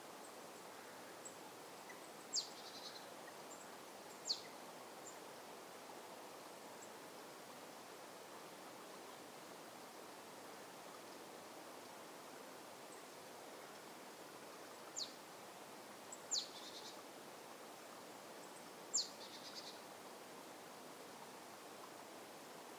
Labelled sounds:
Marsh Tit (Poecile palustris)
- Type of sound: call